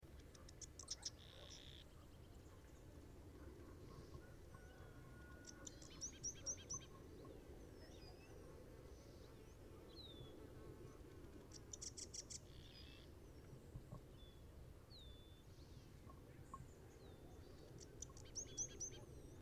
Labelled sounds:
Grass Wren (Cistothorus platensis)
- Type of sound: song
- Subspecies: tinnulus
- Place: Volcán El Pino, Mexico
- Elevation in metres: 2700
- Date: 2021-10-02 08:30